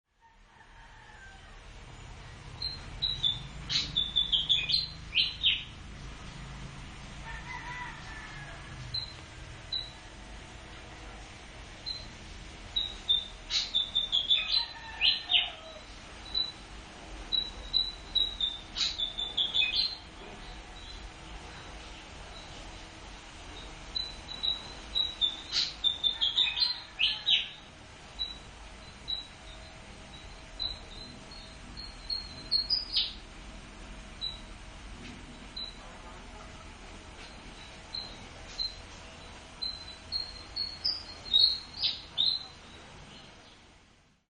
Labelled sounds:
Philippine Pied Fantail (Rhipidura nigritorquis)
- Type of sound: call, song
- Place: CPAC, Murcia, Negros Occidental, Western Visayas, Philippines
- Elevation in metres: 220
- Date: 2016-12-21 13:30